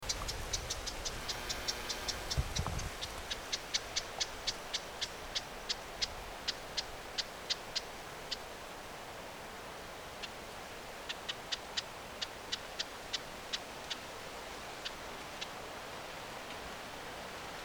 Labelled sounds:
Lanceolated Warbler (Locustella lanceolata)
- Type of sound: call
- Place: Andong Bor Community Forest, Oddar Meanchey Province, Cambodia
- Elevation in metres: 60
- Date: 2010-11-08 08:20